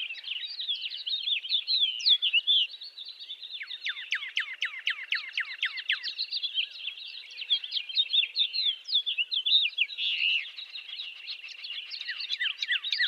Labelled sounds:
Pyrrhuloxia (Cardinalis sinuatus)
- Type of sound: song